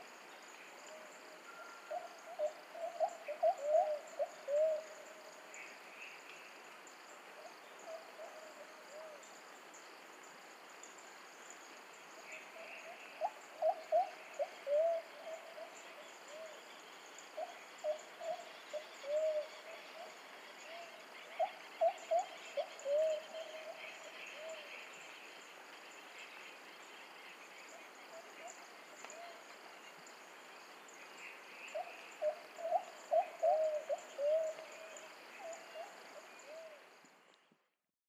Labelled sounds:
Plumbeous Pigeon (Patagioenas plumbea)
- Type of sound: song